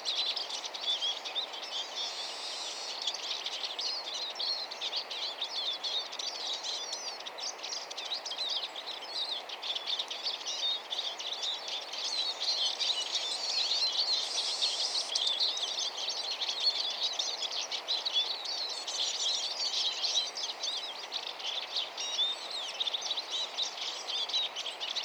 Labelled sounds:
Eurasian Siskin (Spinus spinus)